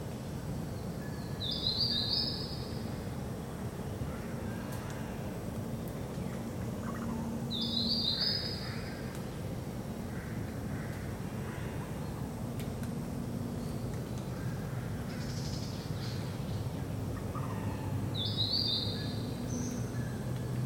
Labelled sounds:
Grey-headed Canary-flycatcher (Culicicapa ceylonensis)
- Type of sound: song
- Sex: male
- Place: Forest Research Institute Malaysia FRIM, Malaysia
- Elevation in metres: 260
- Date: 2015-08-02 08:00